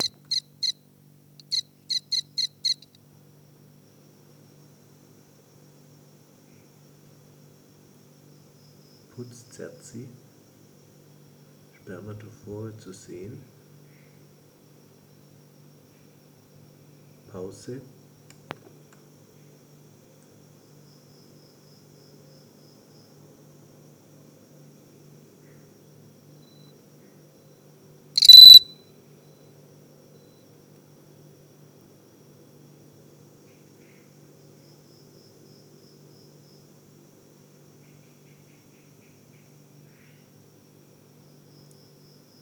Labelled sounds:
Trellius helverseni
- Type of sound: calling song, courtship song
- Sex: male
- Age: adult
- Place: Selangor, Ulu Gombak Field Study Centre, 20 km NW Kuala Lumpur, Malaysia
- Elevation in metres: 260
- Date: 1984-02-29
- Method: studio recording
- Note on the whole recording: Filename: phhe8403.wav; tape no.: U35/84g; vor Weibchen; zuerst calling song, dann courtship song und bergangsformen; auch kratzender Gesang mit nur wenig hochgestellten Elytren (sonst 70-80 Grad zum Koerper)